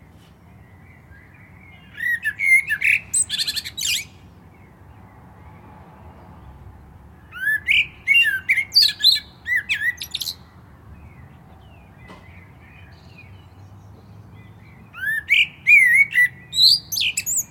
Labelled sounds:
Common Blackbird (Turdus merula)
- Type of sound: song